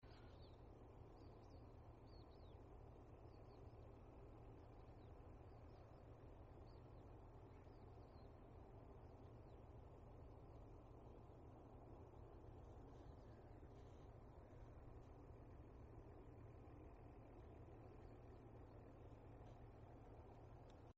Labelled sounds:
Crested Lark (Galerida cristata)
- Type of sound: call, flight call
- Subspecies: cristata
- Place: Vecchiano, Provincia di Pisa, Toscana, Italy
- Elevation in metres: 0
- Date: 2016-12-31 08:30